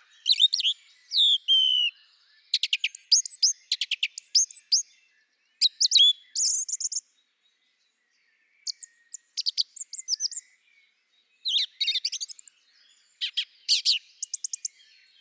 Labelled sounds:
Song Thrush (Turdus philomelos)
- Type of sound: song